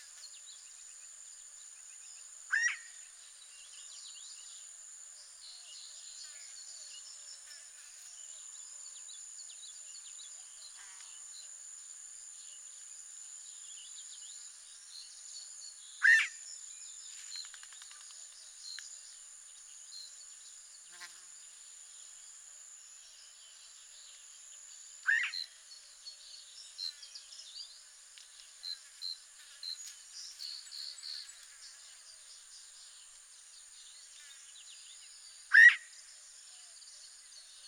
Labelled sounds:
Elegant Quail (Callipepla douglasii)
- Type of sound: song